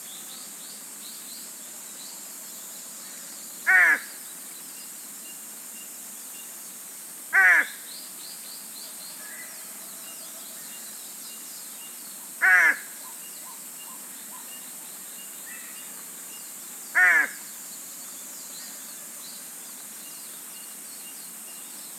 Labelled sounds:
Large-billed Crow (Corvus macrorhynchos)
- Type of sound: call